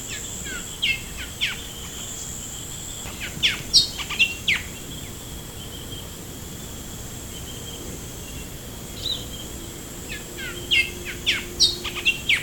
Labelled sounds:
Olivaceous Saltator (Saltator olivascens)